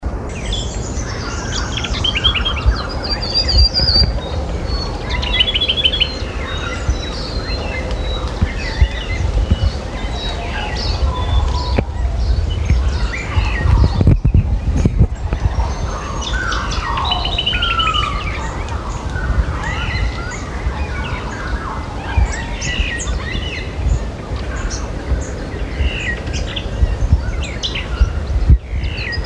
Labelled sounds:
Scarlet Robin (Petroica boodang)
- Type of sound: call
- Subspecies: campbelli
- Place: Collie Burn, Shire of Collie, Western Australia, Australia
- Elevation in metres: 200
- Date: 1997-09-20 09:30